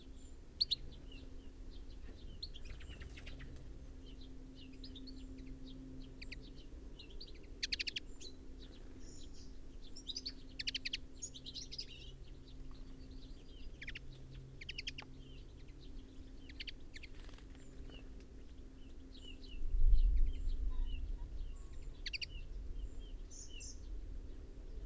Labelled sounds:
European Goldfinch (Carduelis carduelis)
- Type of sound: call
- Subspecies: britannica
- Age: adult
- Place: Ryedale District, (near Weaverthorpe), North Yorkshire, England, United Kingdom
- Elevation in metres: 90
- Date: 2020-08-09 07:32